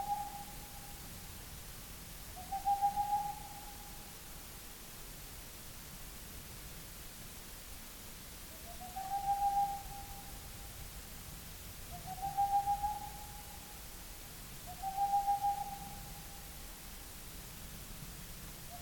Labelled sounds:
Boreal Owl (Aegolius funereus)
- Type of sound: song